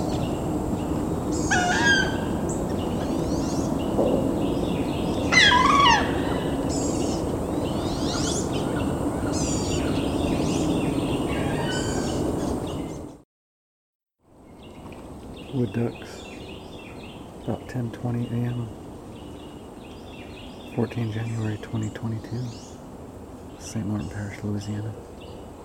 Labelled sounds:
Wood Duck (Aix sponsa)
- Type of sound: call